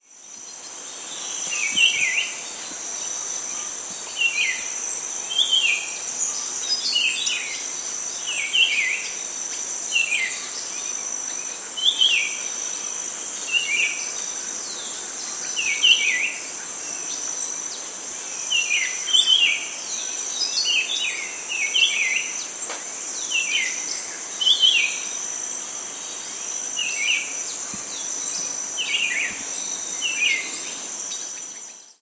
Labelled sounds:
Rufous-browed Peppershrike (Cyclarhis gujanensis)
- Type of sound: song
- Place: Roura, Beauséjour, French Guiana
- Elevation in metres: 110
- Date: 2019-11-20 07:00